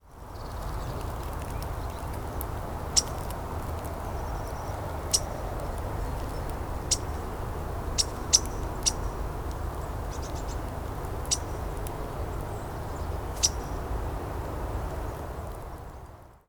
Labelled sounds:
Cetti's Warbler (Cettia cetti)
- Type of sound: alarm call, call
- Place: Queen Elizabeth Olympic Park, Stratford, United Kingdom
- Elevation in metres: 0
- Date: 2019-01-06 08:30